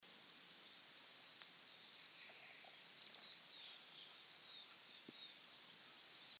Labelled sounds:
Mindanao White-eye (Heleia goodfellowi)
- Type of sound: call
- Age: adult
- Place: New Bataan, Compostela Valley, Davao Region, Philippines
- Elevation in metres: 1200
- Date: 2020-02-15 08:31